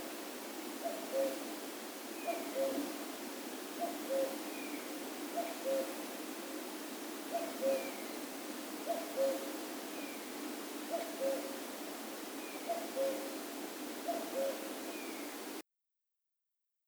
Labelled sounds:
Common Cuckoo (Cuculus canorus)
- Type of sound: song